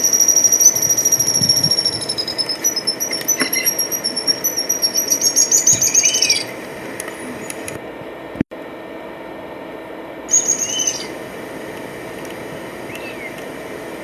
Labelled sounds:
Grey-headed Spinetail (Cranioleuca semicinerea)